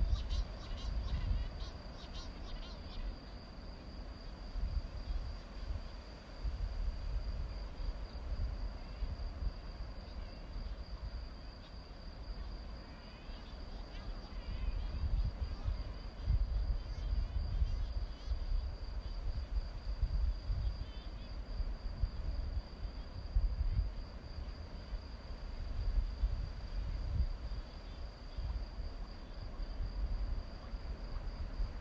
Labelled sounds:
Cory's Shearwater (Calonectris borealis)
- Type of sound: song